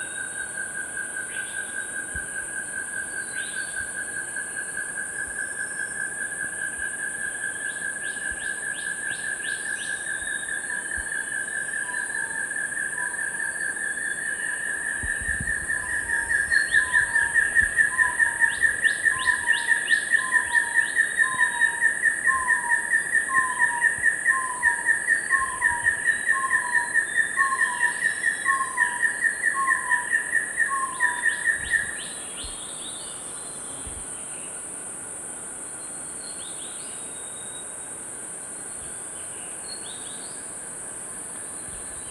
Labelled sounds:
Chestnut-bellied Partridge (Arborophila javanica)
- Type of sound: song